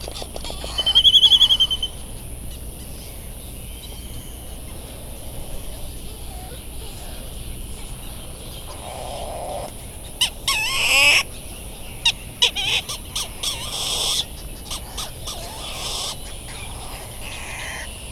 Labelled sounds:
Bonin Petrel (Pterodroma hypoleuca)